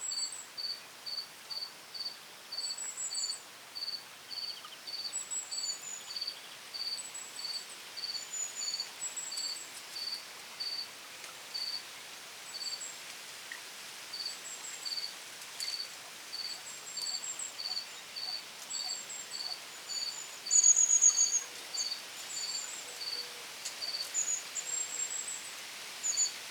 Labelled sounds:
Long-tailed Tit (Aegithalos caudatus)